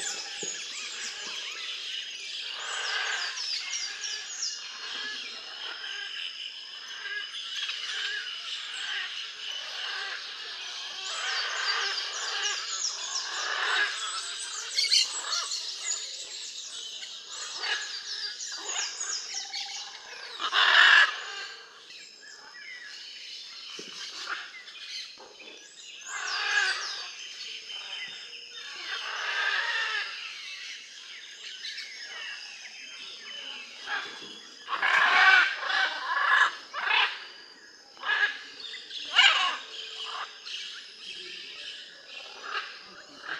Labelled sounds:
Blue-and-yellow Macaw (Ara ararauna)
- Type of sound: call